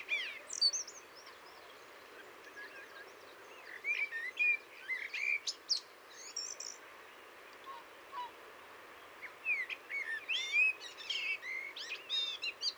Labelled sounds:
Common Blackbird (Turdus merula)